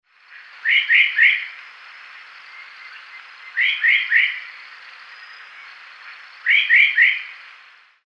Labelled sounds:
Pale-breasted Thrush (Turdus leucomelas)
- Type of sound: song
- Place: Refugio Pykyry, Alto Parana, Paraguay
- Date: 2001-10-05